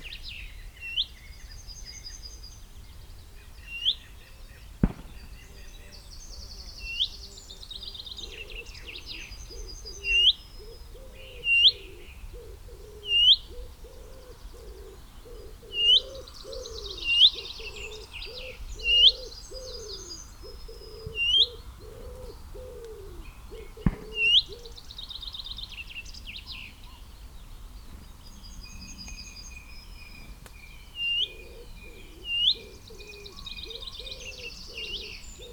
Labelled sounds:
Willow Warbler (Phylloscopus trochilus)
- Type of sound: call